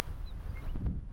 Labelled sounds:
Thick-billed Lark (Ramphocoris clotbey)
- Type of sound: call
- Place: Ait Ayach, Khenifra Province, Drâa-Tafilalet, Morocco
- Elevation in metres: 1500
- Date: 2019-03-18 16:00